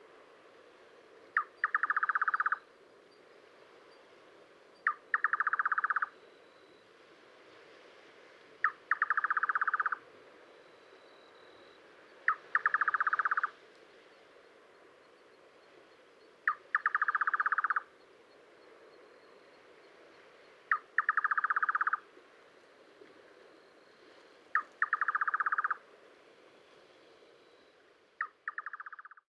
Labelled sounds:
Madagascar Nightjar (Caprimulgus madagascariensis)
- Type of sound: song